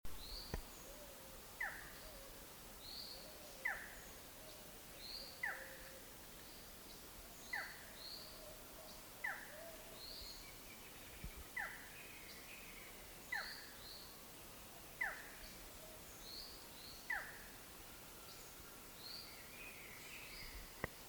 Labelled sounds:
Barred Forest Falcon (Micrastur ruficollis)
- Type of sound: call
- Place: Atibaia, SP, Brazil
- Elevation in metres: 900
- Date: 2012-08-20 08:31